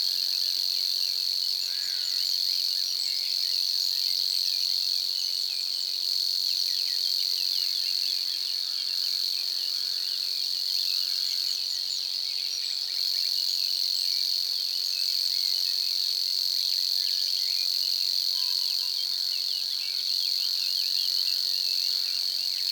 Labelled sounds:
Savi's Warbler (Locustella luscinioides)